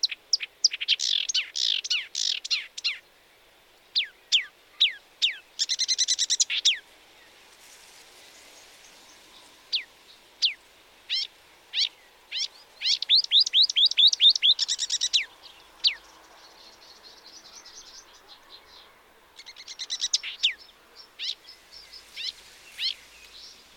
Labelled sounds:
Marsh Warbler (Acrocephalus palustris)
- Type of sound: song